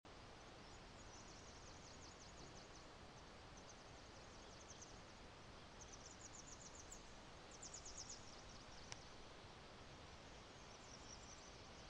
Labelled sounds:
Grey Wagtail (Motacilla cinerea)
- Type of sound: song
- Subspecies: cinerea
- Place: Tang Jia He Nature Reserve, Sichuan, China
- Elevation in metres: 2500
- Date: 2016-05-31 08:30